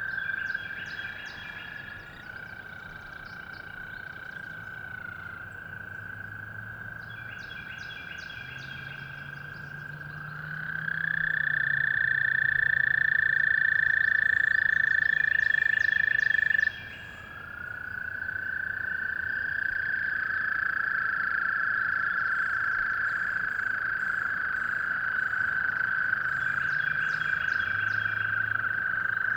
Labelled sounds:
American Toad (Anaxyrus americanus)
- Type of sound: advertisement call
- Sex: male
- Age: adult
- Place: Lake Arrowhead, Page County, Virginia, United States
- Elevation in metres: 340
- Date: 2024-04-10 08:06